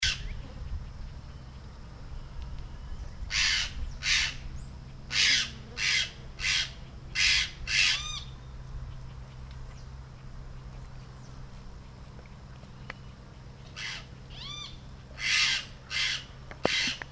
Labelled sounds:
White-throated Magpie-Jay (Calocitta formosa)
- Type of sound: alarm call, call
- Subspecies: pompata
- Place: Francisco Morazán, Honduras
- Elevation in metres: 1100
- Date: 2015-10-25 10:30